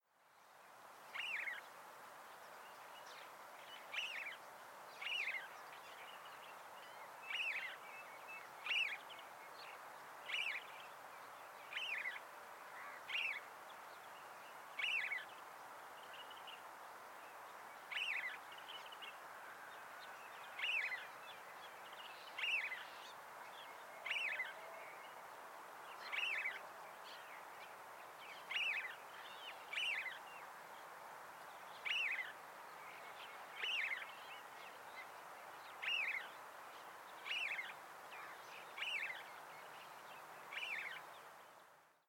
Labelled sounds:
Grey Hypocolius (Hypocolius ampelinus)
- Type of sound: call
- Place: Lulu Island, Abu Dhabi, United Arab Emirates
- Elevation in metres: 0
- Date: 2019-11-16 08:00